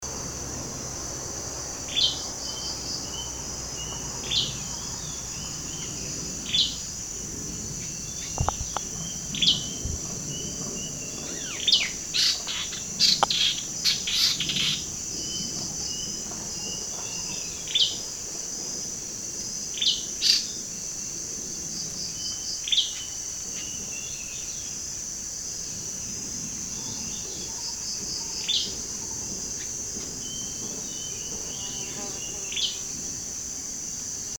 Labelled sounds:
Pin-striped Tit-Babbler (Mixornis gularis)
- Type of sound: call
- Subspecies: gularis
- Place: Pahang; Deerland, Malaysia
- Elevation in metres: 35
- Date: 2009-11-13 16:00
- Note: Probably at least two birds making the various calls on this cut. Roadside scrub near the forest